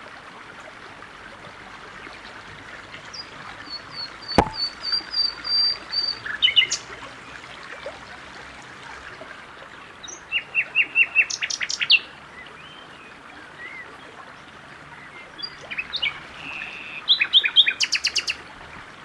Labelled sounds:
Common Nightingale (Luscinia megarhynchos)
- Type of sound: song